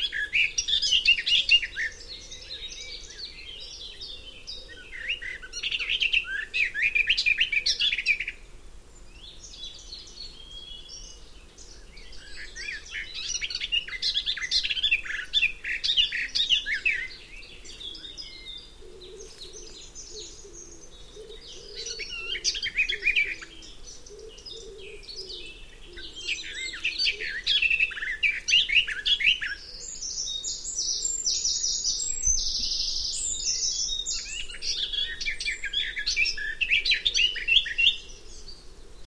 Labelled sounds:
Garden Warbler (Sylvia borin)
- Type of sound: Song